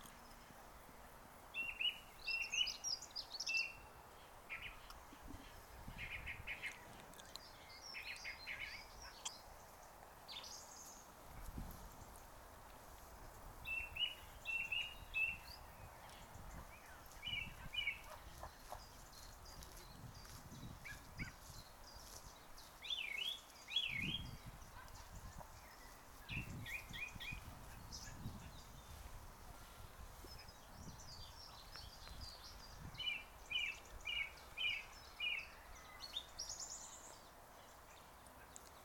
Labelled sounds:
Song Thrush (Turdus philomelos)